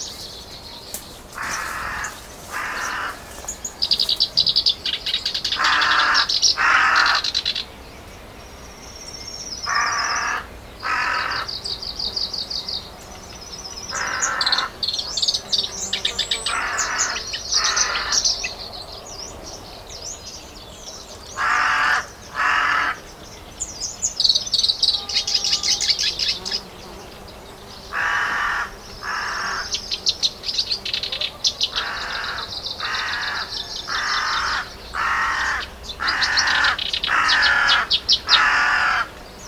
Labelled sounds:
Carrion Crow (Corvus corone)
- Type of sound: call